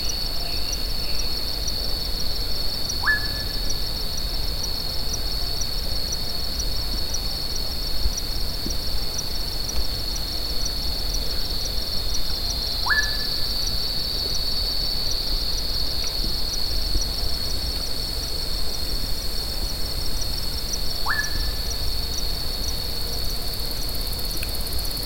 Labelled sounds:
Black-headed Oriole (Oriolus larvatus)
- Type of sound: song